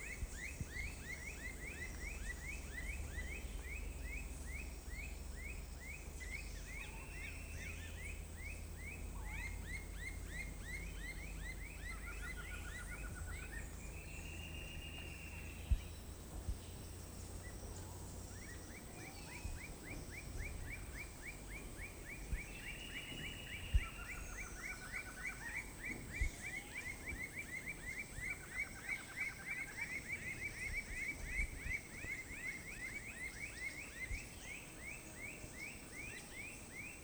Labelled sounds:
Black-breasted Puffbird (Notharchus pectoralis)
- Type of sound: song